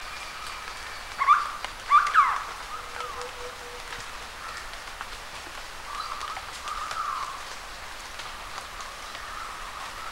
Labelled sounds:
Hooded Berryeater (Carpornis cucullata)
- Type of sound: song
- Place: Intervales National Park, Sao Paulo, Brazil
- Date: 2004-08-06 05:45
- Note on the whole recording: ID certainty 100%. (Archiv. tape 331 side B track 17 seq. A)